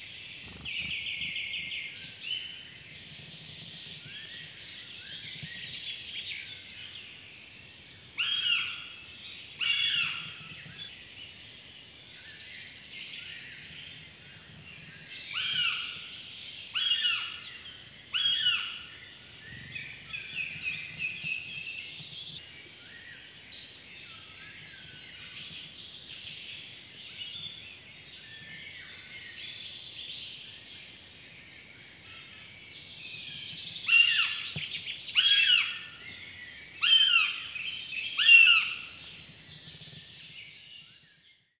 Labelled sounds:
Northern Goshawk (Accipiter gentilis)